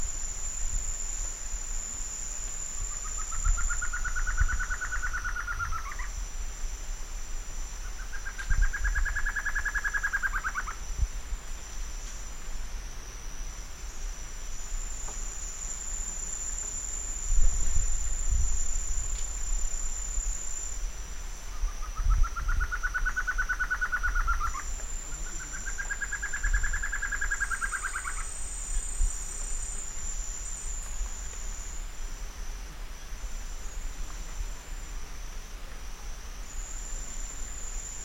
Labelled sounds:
Amazonian Antshrike (Thamnophilus amazonicus)
- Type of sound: song
- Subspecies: amazonicus
- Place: El Diamante de las Aguas, San José del Guaviare, Guaviare, Colombia
- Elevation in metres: 220
- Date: 2013-07-01 08:00